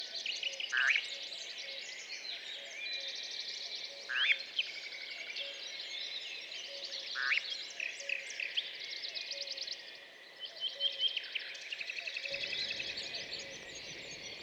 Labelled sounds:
European Nightjar (Caprimulgus europaeus)
- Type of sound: flight call
- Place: Forêt Domaniale des Trois Pignons (near Arbonne-la-Forêt), Seine-et-Marne, Île-de-France, France
- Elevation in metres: 70
- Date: 2020-05-12 06:00